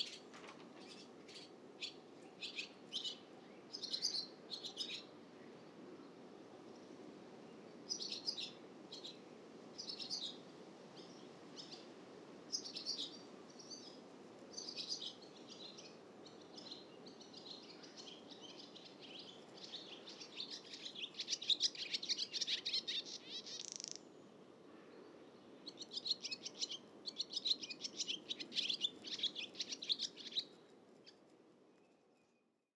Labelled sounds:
Barn Swallow (Hirundo rustica)
- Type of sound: song